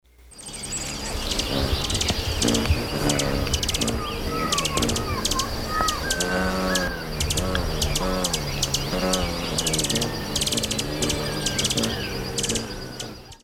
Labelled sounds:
Purple-collared Woodstar (Myrtis fanny)
- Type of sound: wing hum
- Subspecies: fanny
- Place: Azuay: upper Yunguilla Valley, Ecuador
- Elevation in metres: 1650